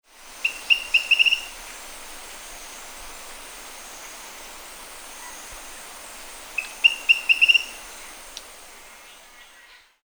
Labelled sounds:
Pelzeln's Tody-Tyrant (Hemitriccus inornatus)
- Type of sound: canto
- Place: Aldeia Mari-Mari, Brazil
- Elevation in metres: 75
- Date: 2018-11-17 16:35